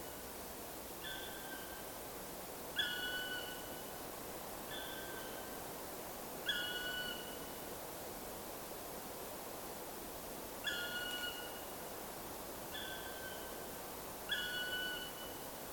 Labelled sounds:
Black Woodpecker (Dryocopus martius)